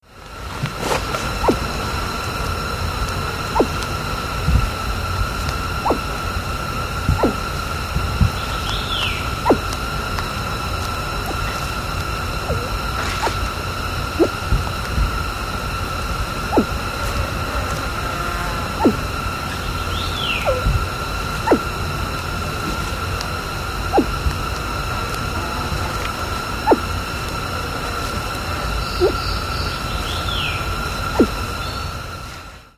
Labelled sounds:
Mikado Pheasant (Syrmaticus mikado)
- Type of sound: call
- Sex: female, male
- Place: Yushan National Park, Taiwan
- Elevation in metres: 2400
- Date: 2017-09-29 07:30